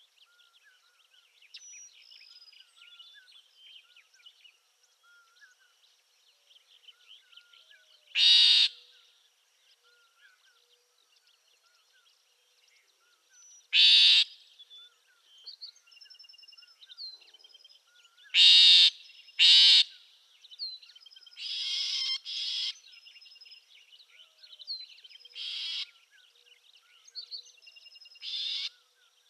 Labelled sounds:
Loggerhead Shrike (Lanius ludovicianus)
- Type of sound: dawn calling